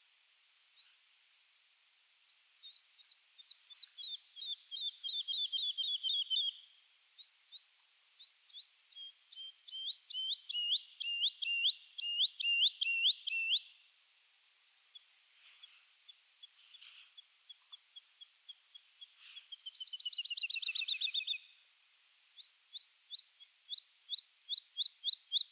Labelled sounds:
Woodlark (Lullula arborea)